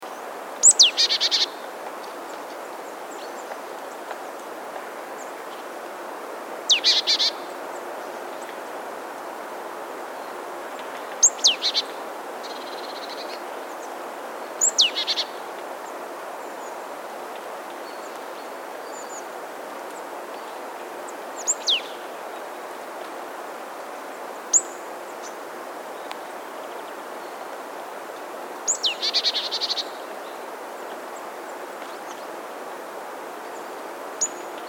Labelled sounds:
Marsh Tit (Poecile palustris)
- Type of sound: call
- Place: Imatra, Imatra, South Karelia, Finland
- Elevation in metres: 50
- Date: 2019-01-12 12:40